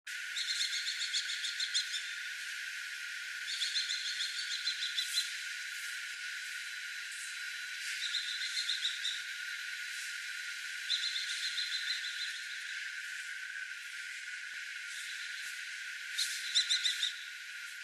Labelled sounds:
Common Kestrel (Falco tinnunculus)
- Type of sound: flight call
- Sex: male
- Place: sevilla, andalucía, Spain
- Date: 2015-06-28
- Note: La calidad de la grabación es bastante mala porque esta pareja cría cerca de mi casa en un edificio alto de una calle muy concurrida